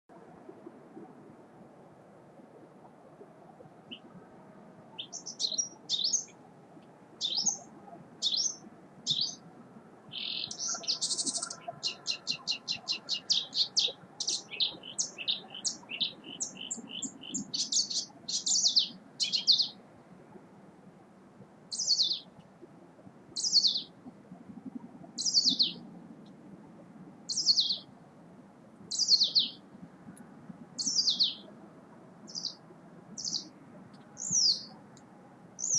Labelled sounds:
Marsh Warbler (Acrocephalus palustris)
- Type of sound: song
- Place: Dahme-Spreewald (near Heidesee), Brandenburg, Germany
- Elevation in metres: 40
- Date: 2018-06-11 03:09
- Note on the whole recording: i think it's a Blyth's Reed Warbler (Acrocephalus dumetorum). But I have no experience with this species